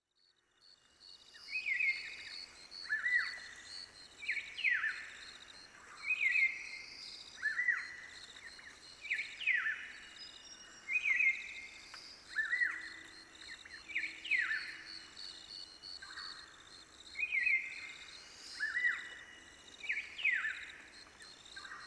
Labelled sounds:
Black-faced Monarch (Monarcha melanopsis)
- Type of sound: song
- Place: Royal National Park, New South Wales, Australia
- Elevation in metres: 100
- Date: 2012-10-19 07:30